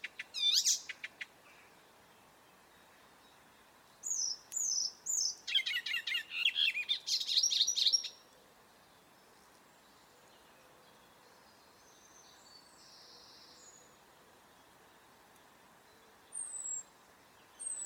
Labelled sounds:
Icterine Warbler (Hippolais icterina)
- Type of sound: song